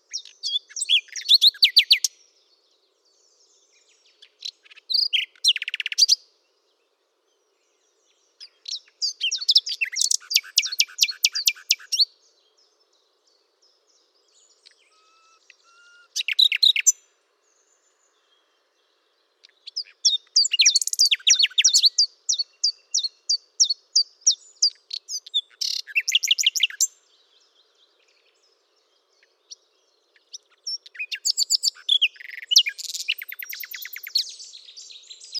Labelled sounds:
Common Nightingale (Luscinia megarhynchos)
- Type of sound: song